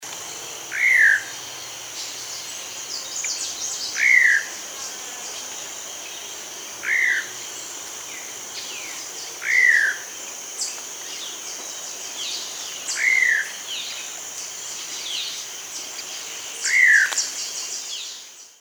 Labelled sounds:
Pale-breasted Thrush (Turdus leucomelas)
- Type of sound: call
- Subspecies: albiventer
- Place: Minca, Magdalena, Colombia
- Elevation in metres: 600
- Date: 2012-04-18 07:56